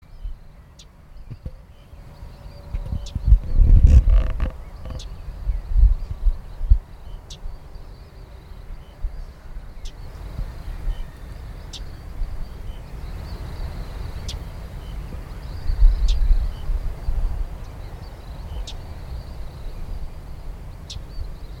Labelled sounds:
Common Yellowthroat (Geothlypis trichas)
- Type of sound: call
- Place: Puerto Plata, Dominican Republic
- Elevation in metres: 60
- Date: 2015-01-22 09:00